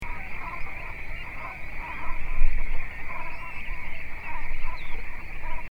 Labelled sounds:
European Golden Plover (Pluvialis apricaria)
- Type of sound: call
- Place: Frampton Marsh, Lincolnshire, United Kingdom
- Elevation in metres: 10
- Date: 2020-02-25 08:30
- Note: Calls from flock of several thousand; also Brent Goose in background and Dunlin